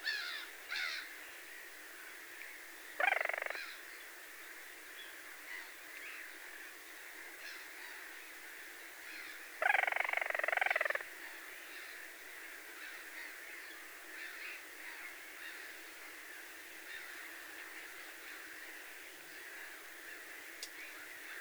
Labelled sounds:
Little Crake (Zapornia parva)
- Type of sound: song